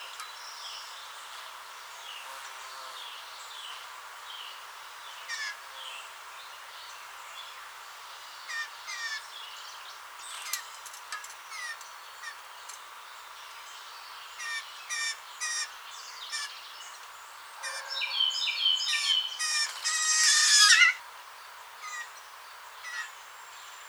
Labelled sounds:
Blue Jay (Cyanocitta cristata)
- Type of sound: begging call